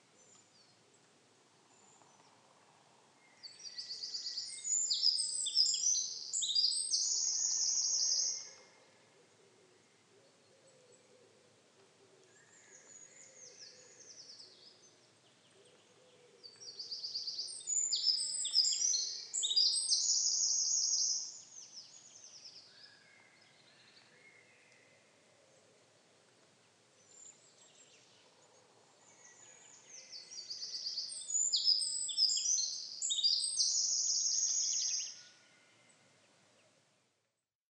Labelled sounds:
Eurasian Wren (Troglodytes troglodytes)
- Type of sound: song